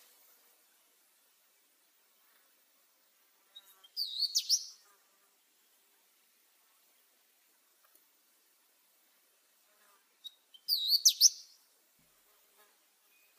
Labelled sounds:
Eastern Bristlebird (Dasyornis brachypterus)
- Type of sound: song
- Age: adult
- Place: Barren Grounds, Municipality of Kiama, New South Wales, Australia
- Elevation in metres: 600
- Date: 2017-10-24 17:15
- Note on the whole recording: Post Production: Normalization to -3db. High Pass Filter 1200Hz (1.2KHz) at a level of 6db. Noise reduction to 12db and a sensitivity of 6.00. Two birds were first located by their obvious call at 17:15 in thick heath along the Loop Track about 200m from start of Trail at the picnic car park. Birds called persistently for a long time before one bird foraged perched openly on an exposed low branch . It then settled on the ground and proceeded to forage out on the track. Gear: Zoom H5 recorder. Microphone: Sennheiser ME66